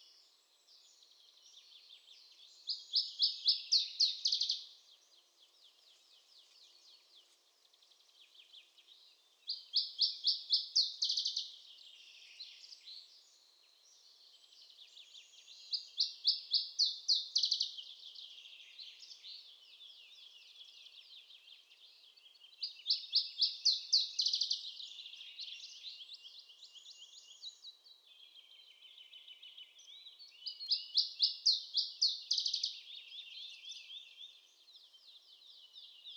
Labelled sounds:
Iberian Chiffchaff (Phylloscopus ibericus)
- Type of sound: song